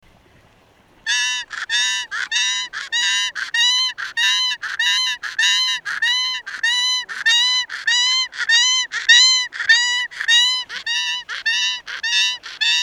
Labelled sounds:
Striated Caracara (Phalcoboenus australis)
- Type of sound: call
- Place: West Point Island, Falkland Islands, United Kingdom
- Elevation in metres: 20
- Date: 2015-02-07 09:50
- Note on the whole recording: natural vocalization; calls from one of a pair of begging juveniles following an adult, near a large mixed colony of Southern Rockhopper Penguins and Black-browed Albatross